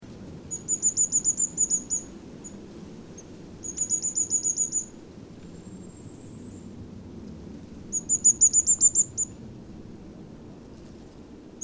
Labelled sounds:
Common Firecrest (Regulus ignicapilla)
- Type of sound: call
- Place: Torrent del Migdia, P:N Montserrat, Catalunya, Spain
- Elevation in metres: 900
- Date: 2016-04-09 10:25